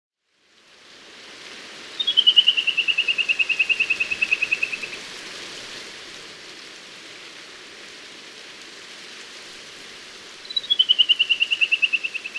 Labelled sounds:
Point-tailed Palmcreeper (Berlepschia rikeri)
- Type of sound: song
- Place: Zanderij, Airport area, Suriname
- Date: 2014-03-14